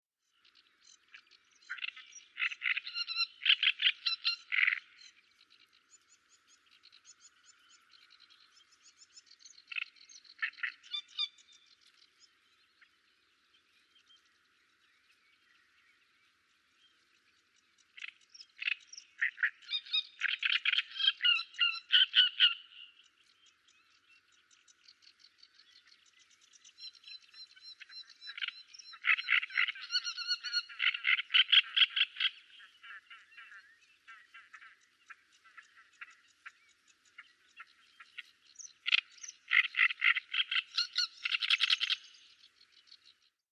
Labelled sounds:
Great Reed Warbler (Acrocephalus arundinaceus)
- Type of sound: song
- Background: Kleine Karekiet)
- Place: Oud-Alblas, Zuid-Holland, Netherlands
- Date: 2008-05-10 09:50